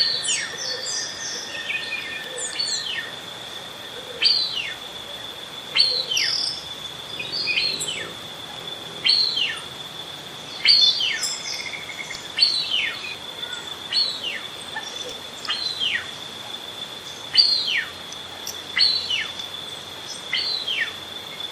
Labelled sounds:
Bare-faced Curassow (Crax fasciolata)
- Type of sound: song